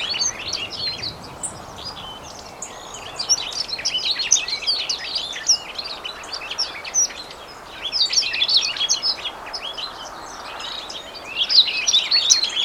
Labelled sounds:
Rustic Bunting (Emberiza rustica)
- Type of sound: song